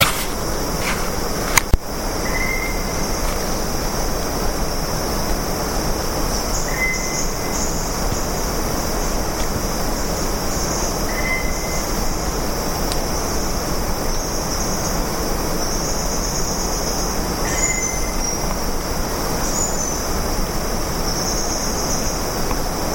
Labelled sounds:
Pygmy White-eye (Heleia squamifrons)
- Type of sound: call
- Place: Poring Hot Springs, Sabah, Borneo, Malaysia
- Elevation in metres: 460
- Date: 2012-12-01 13:37
- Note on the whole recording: high pitched notes from a group of fast-moving birds tentatively identified as this species